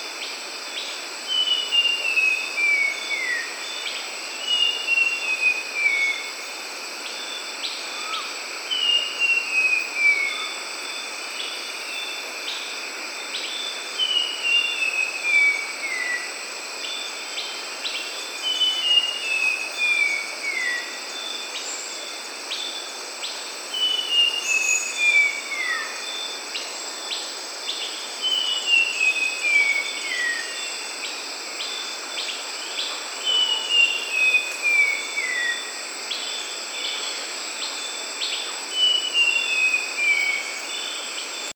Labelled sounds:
Moustached Babbler (Malacopteron magnirostre)
- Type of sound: song